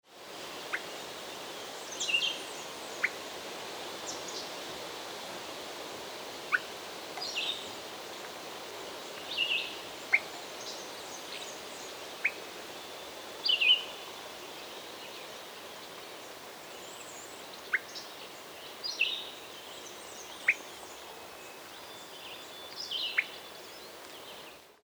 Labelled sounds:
Swainson's Thrush (Catharus ustulatus)
- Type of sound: call
- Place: Lac-au-Brochet, La Haute-Côte-Nord, Québec, Canada
- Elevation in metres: 260
- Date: 2018-06-02 09:07